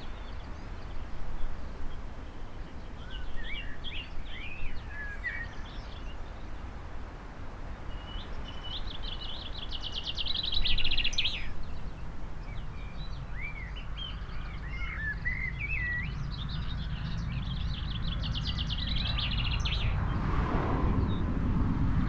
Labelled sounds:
Common Blackbird (Turdus merula)